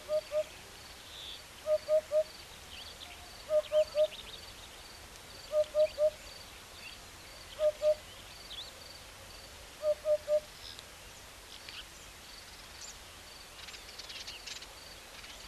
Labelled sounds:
Eurasian Hoopoe (Upupa epops)
- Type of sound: song